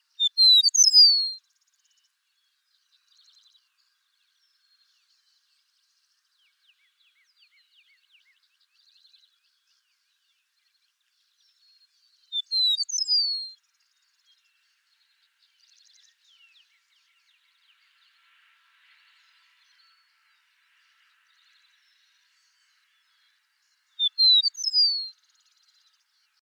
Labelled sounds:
Eastern Meadowlark (Sturnella magna)
- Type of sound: song